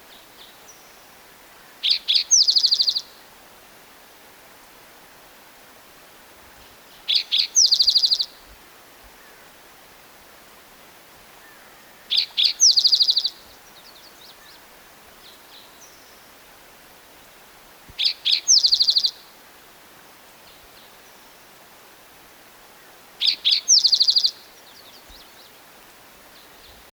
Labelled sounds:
Spotted Towhee (Pipilo maculatus)
- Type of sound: song